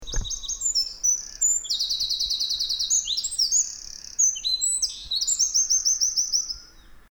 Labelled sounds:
Eurasian Wren (Troglodytes troglodytes)
- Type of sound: song
- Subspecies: zetlandicus
- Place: Weisdale, Shetland Islands, Scotland, United Kingdom
- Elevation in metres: 50
- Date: 2020-06-15 05:30
- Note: Song from bird at edge of wood